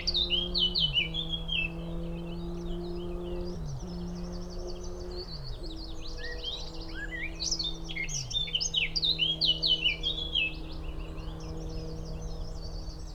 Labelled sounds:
Eurasian Blackcap (Sylvia atricapilla)
- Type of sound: song